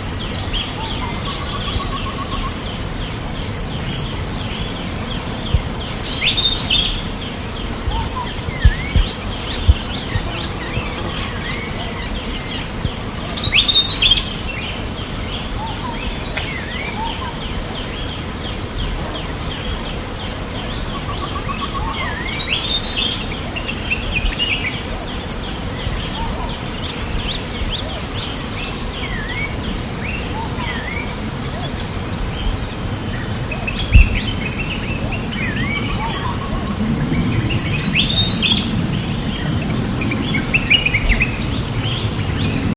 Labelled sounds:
Javan Tesia (Tesia superciliaris)
- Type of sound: song